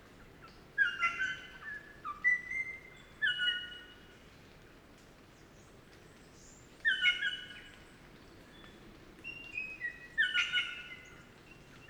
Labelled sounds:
Crimson Rosella (Platycercus elegans)